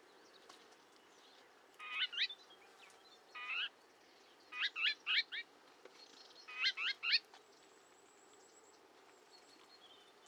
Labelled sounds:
Common Whitethroat (Curruca communis)